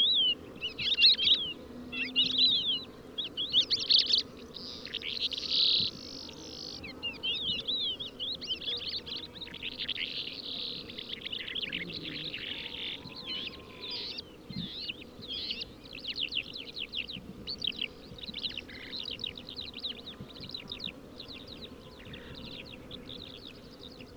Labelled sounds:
Calandra Lark (Melanocorypha calandra)
- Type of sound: song